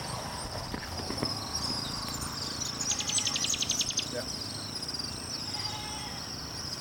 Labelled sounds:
Carruthers's Cisticola (Cisticola carruthersi)
- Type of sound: song
- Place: Kisumu Lake Victoria, Kenya
- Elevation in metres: 1100
- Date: 2023-04-14 16:30